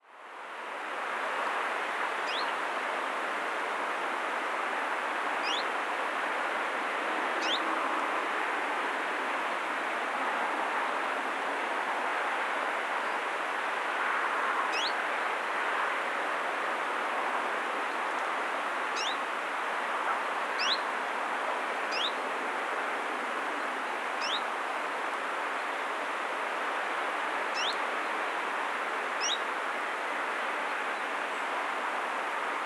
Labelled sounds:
Common Chiffchaff (Phylloscopus collybita)
- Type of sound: call
- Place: Breil-sur-Roya, Alpes-Maritimes, Provence-Alpes-Côte d'Azur, France
- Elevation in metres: 550
- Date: 2015-04-04 15:30
- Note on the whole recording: A bird eating insects in bushes. High-pass filter (2000Hz, 6dB)